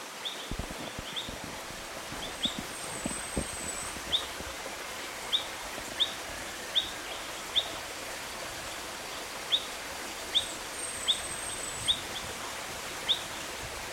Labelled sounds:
Bicol Ground Warbler (Robsonius sorsogonensis)
- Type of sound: song
- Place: Tanay, Rizal, Calabarzon, Philippines
- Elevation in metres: 420
- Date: 2009-09-01 06:30
- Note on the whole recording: Believed to be this species